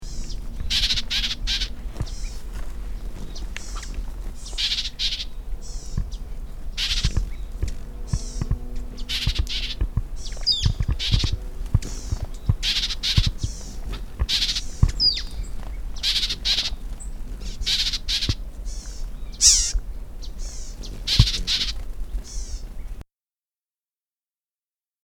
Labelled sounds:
White-lored Gnatcatcher (Polioptila albiloris)
- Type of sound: call
- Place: Santa Maria Xadani, Oaxaca, isthmus, Mexico
- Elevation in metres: 15
- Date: 2010-12-12
- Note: weird call and song part